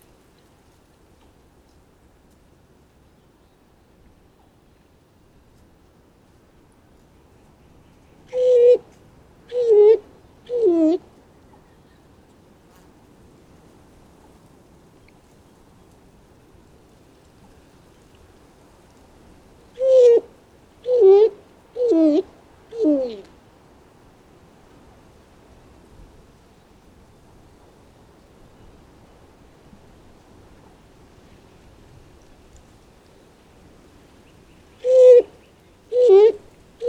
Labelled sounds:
Lesser Roadrunner (Geococcyx velox)
- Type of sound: song